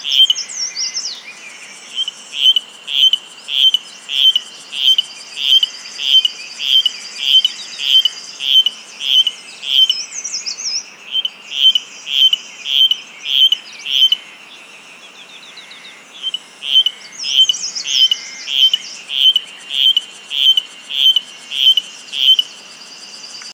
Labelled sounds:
Sichuan Bush Warbler (Locustella chengi)
- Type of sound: song